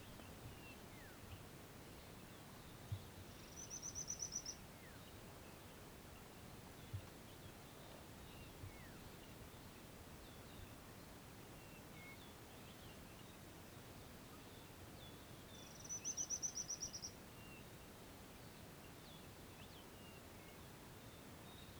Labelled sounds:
White-browed Spinetail (Hellmayrea gularis)
- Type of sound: call
- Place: Cerro Páramo de Miraflores, Colombia
- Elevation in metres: 3400
- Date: 2024-03-03 06:00